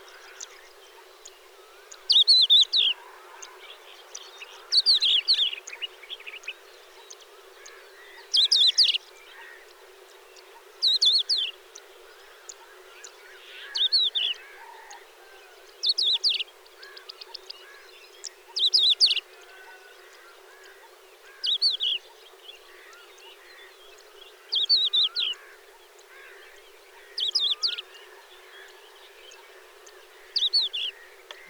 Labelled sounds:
Malabar Lark (Galerida malabarica)
- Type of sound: call